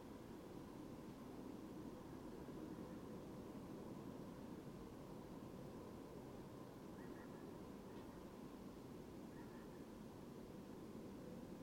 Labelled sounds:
Pink-footed Goose (Anser brachyrhynchus)
- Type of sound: nocturnal flight call